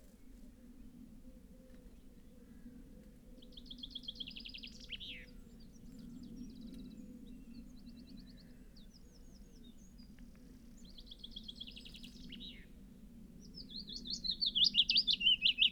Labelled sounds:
Willow Warbler (Phylloscopus trochilus)
- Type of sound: song